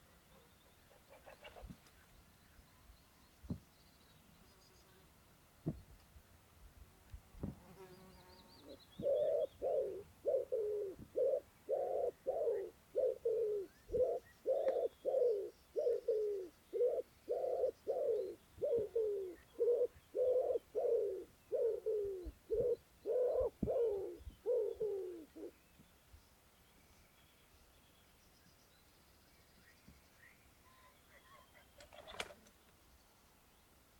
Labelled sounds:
Common Wood Pigeon (Columba palumbus)
- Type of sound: song
- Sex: male
- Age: adult
- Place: Favières, Somme, Hauts-de-France, France
- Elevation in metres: 0
- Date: 2020-05-08 19:07